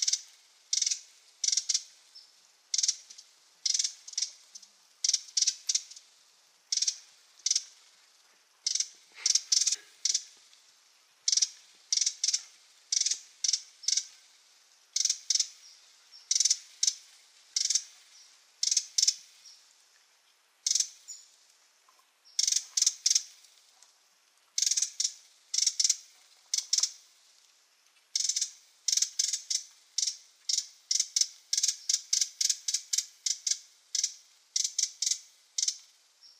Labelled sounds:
Sinaloa Wren (Thryophilus sinaloa)
- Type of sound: call